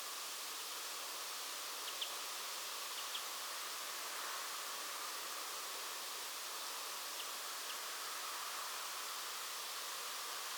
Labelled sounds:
European Greenfinch (Chloris chloris)
- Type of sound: nocturnal flight call
- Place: Premià de Mar, Spain
- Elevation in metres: 0
- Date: 2021-10-05 04:00